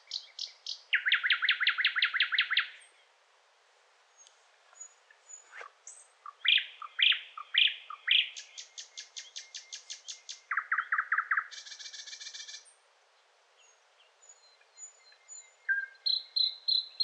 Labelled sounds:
Thrush Nightingale (Luscinia luscinia)
- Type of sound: song